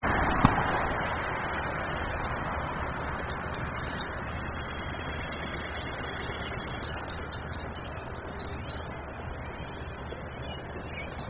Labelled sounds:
Tennessee Warbler (Leiothlypis peregrina)
- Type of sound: song
- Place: Lexington, MO, United States
- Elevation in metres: 200
- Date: 2005-10-05 07:00